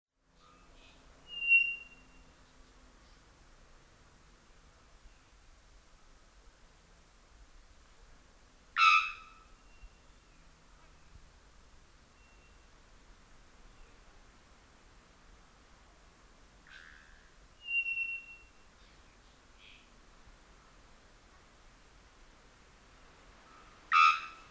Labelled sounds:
Three-wattled Bellbird (Procnias tricarunculatus)
- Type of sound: song
- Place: Monteverde, Provincia de Puntarenas, Costa Rica
- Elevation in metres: 1300
- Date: 2019-07-23 11:46
- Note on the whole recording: Adult male singing from a perch below the canopy in semi-dry, tall, viney forest